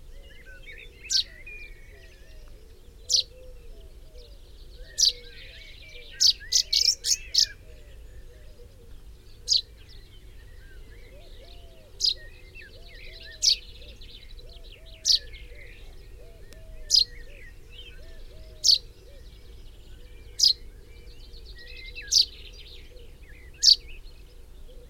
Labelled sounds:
Common Chaffinch (Fringilla coelebs)